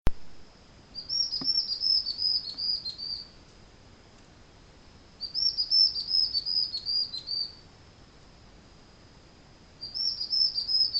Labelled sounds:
White-bibbed Antbird (Myrmoderus loricatus)
- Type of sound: song
- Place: Poções, Bahia, Brazil
- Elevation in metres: 1000
- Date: 2016-07-19 15:30